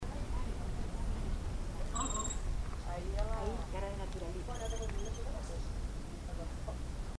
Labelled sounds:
Chestnut-crowned Becard (Pachyramphus castaneus)
- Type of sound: song
- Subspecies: castaneus
- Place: Parque Nacional Itatiaia (Hotel Simon), Rio de Janeiro, Brazil
- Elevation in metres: 1080
- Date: 2004-02-23